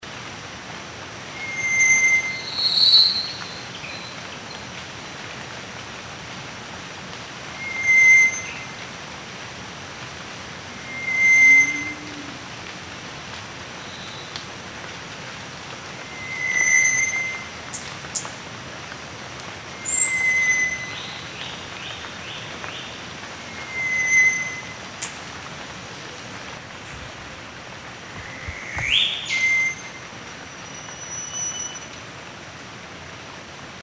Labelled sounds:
Spangled Drongo (Dicrurus bracteatus)
- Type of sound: call, calls, pb
- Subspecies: longirostris
- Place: mid Baranaigasi Ridge, Makira, Solomon Islands
- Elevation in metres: 550
- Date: 2006-12-05 08:15